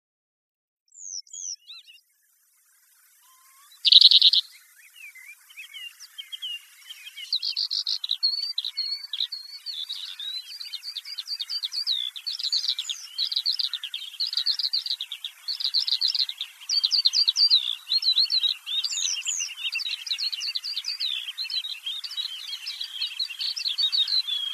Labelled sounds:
Eurasian Skylark (Alauda arvensis)
- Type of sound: call, song
- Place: Berlare, East Flanders, Flemish Region, Belgium
- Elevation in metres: 0
- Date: 2008-06-21 15:00